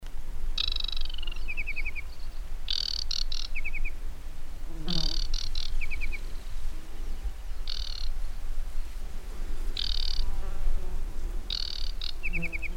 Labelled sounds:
Aquatic Warbler (Acrocephalus paludicola)
- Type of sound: song
- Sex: male
- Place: Ławki Swamp, Biebrza National Park, Podlaskie Voivodeship, Poland
- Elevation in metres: 100
- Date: 2014-07-04 16:30
- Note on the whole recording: habitat: fen with reeds